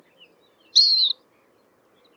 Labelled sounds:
Montagu's Harrier (Circus pygargus)
- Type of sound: call
- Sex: male
- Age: adult
- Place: Arrondissement des Sables-d'Olonne (near La Barre-de-Monts), Vendée, Pays de la Loire, France
- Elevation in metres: 0
- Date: 2023-04-25 07:53